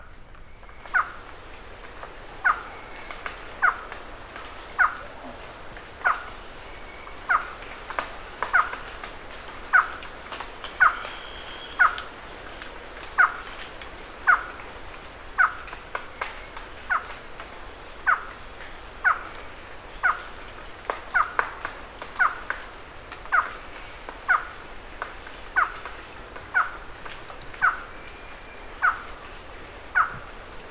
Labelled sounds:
White-shouldered Antshrike (Thamnophilus aethiops)